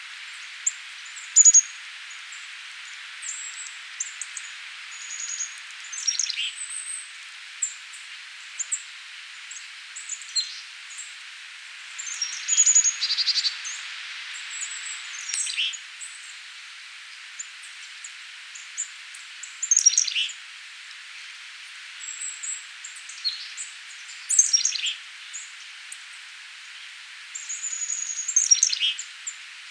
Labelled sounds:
Carolina Chickadee (Poecile carolinensis)
- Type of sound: call
- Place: United States Palmetto State Park, Gonzales, Texas, United States
- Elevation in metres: 100
- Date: 2010-01-29 17:35